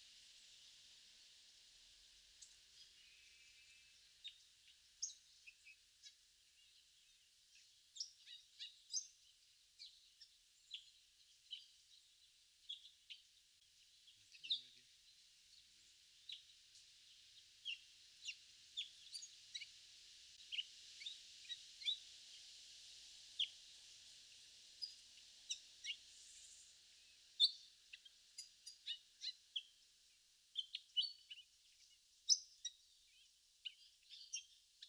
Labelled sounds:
Grey Silky-flycatcher (Ptiliogonys cinereus)
- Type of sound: song